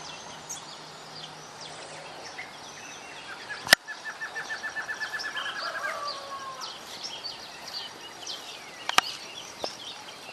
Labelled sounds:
Lined Antshrike (Thamnophilus tenuepunctatus)
- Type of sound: song